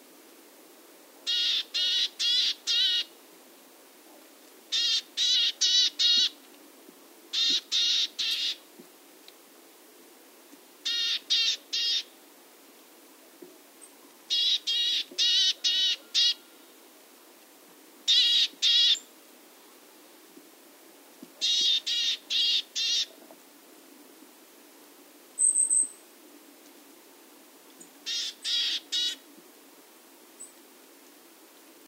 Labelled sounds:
Willow Tit (Poecile montanus)
- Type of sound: call